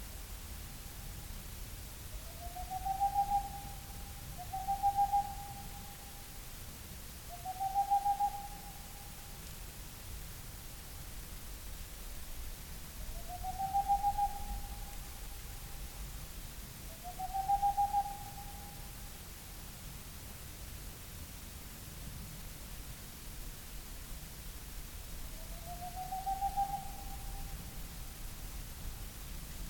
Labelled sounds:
Boreal Owl (Aegolius funereus)
- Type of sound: song